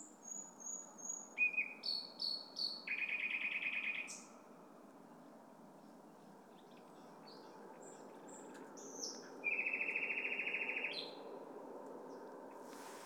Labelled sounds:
Common Nightingale (Luscinia megarhynchos)
- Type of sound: song